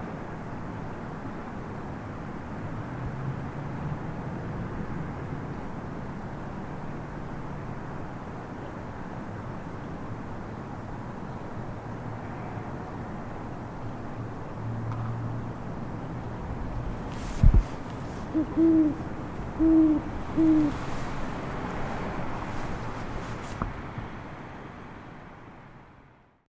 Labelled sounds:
Great Horned Owl (Bubo virginianus)
- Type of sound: song